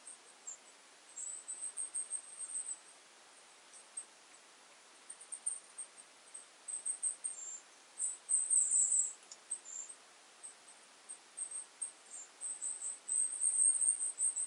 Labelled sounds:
Goldcrest (Regulus regulus)
- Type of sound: call